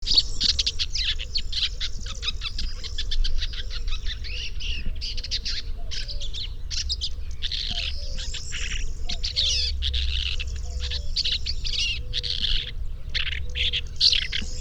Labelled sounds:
Woodchat Shrike (Lanius senator)
- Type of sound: song
- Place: Monfragüe (near Torrejón el Rubio), Cáceres, Extremadura, Spain
- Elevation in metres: 460
- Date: 2012-03-31 12:00